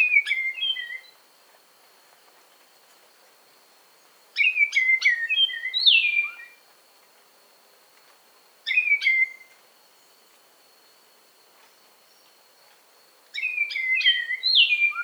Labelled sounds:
Sooty-headed Wren (Pheugopedius spadix)
- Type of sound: song